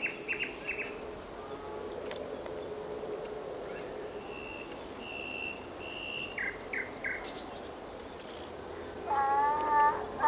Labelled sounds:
Common Nightingale (Luscinia megarhynchos)
- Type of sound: song